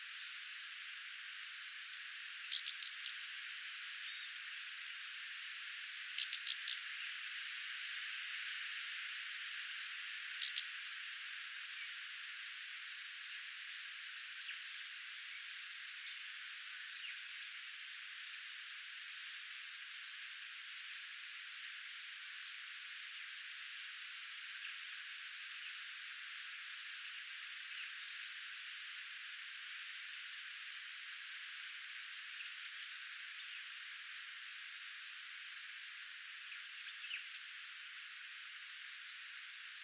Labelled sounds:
Black-banded Flycatcher (Ficedula timorensis)
- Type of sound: call
- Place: Camplong Forest Patch, West Timor, Indonesia
- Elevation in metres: 240
- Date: 2017-06-11 08:30